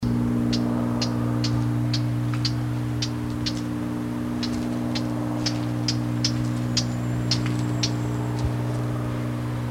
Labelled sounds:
Eurasian Blackcap (Sylvia atricapilla)
- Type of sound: call of juvenile
- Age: juvenile
- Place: Longeville-sur-Mer, Pays de la Loire, France
- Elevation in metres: 12
- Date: 2010-07-16 09:15